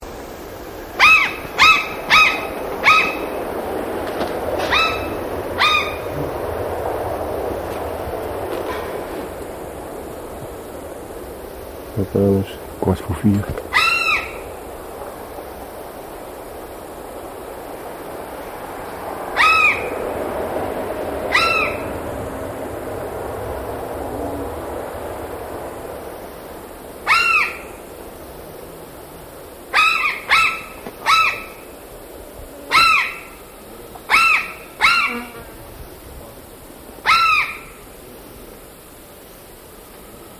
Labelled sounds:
Grey Crow (Corvus tristis)
- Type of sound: song
- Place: Mile 50, Freeport, Papua, Indonesia
- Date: 2002-04-07 15:45